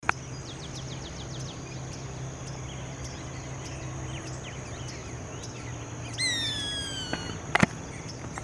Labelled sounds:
Short-tailed Hawk (Buteo brachyurus)
- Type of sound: song
- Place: Santa Rita, Escuque, Trujillo, Venezuela
- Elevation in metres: 950
- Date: 2018-03-21 08:52
- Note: Vocalizaba posado en un arbol de mediana altura y de pocas hojas